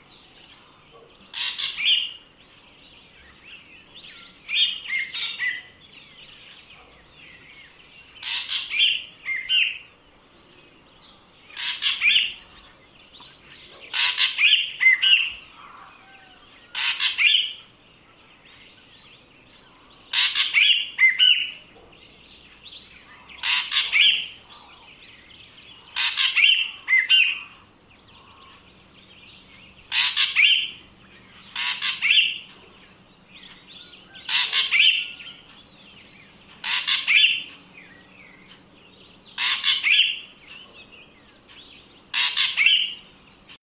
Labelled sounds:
Fork-tailed Drongo (Dicrurus adsimilis)
- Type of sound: call